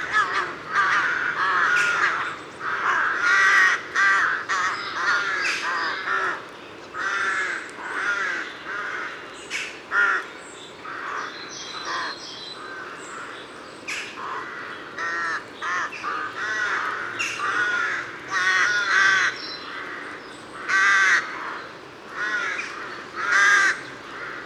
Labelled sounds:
Rook (Corvus frugilegus)
- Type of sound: call